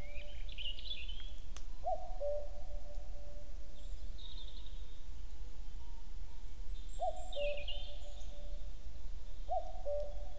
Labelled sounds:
Common Cuckoo (Cuculus canorus)
- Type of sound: song